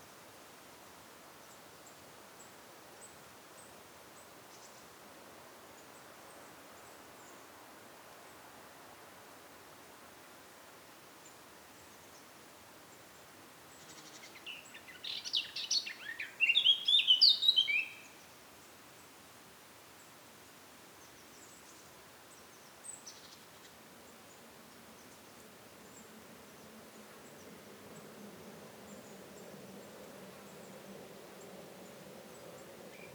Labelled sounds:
Eurasian Blackcap (Sylvia atricapilla)